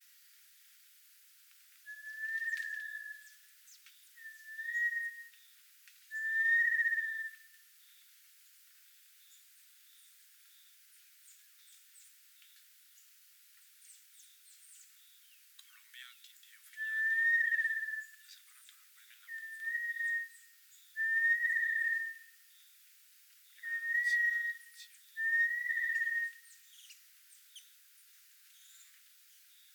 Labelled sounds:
Little Tinamou (Crypturellus soui)
- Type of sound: call
- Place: Parque Regional Barbas-Bremen, Filandia, Quindio. Sector Bremen-La Popa, Colombia
- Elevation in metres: 1500
- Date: 2007-12-01 09:00
- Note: Ref: OHM11A 0005. High pass filter